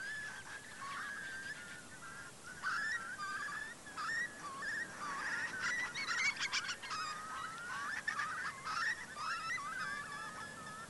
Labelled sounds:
Eurasian Whimbrel (Numenius phaeopus)
- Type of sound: chatter